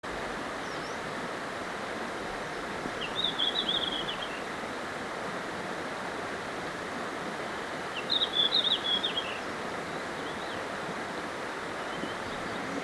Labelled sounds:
Red-flanked Bluetail (Tarsiger cyanurus)
- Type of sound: song
- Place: Momskiy Natsional'nyy Ulus, Sakha Republic, Russian Federation
- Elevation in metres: 460
- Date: 2021-06-11 03:00